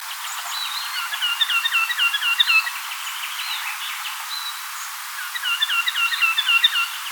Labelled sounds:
Krüper's Nuthatch (Sitta krueperi)
- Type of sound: song
- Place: Ovacık, Kemer, Antalya Province, Turkey
- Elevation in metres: 650
- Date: 2014-06-23 08:23
- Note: song, 2 strophes